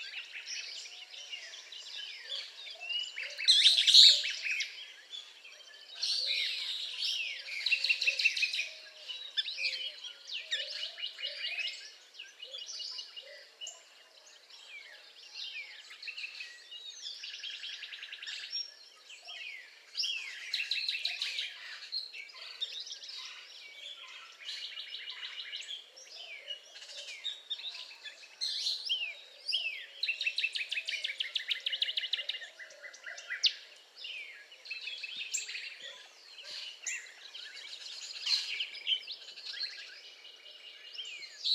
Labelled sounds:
Streak-backed Oriole (Icterus pustulatus)